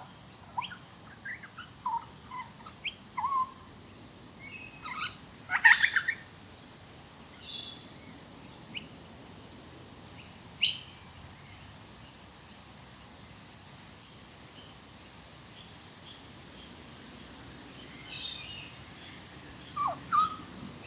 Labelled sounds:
Grey Butcherbird (Cracticus torquatus)
- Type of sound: subsong